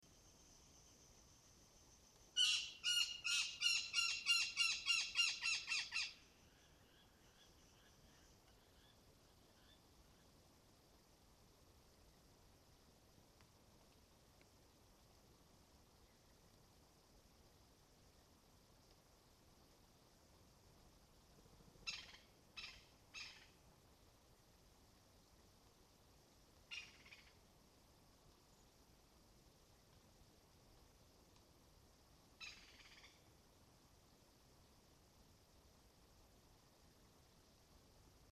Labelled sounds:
Bay Woodpecker (Blythipicus pyrrhotis)
- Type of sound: call
- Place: Kechuperi, West Sikkim, Sikkim, India
- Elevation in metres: 1800
- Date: 2016-01-16 06:30
- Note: I flushed the bird from a low (almost ground level) perch, and it flew up to about 5 meters and called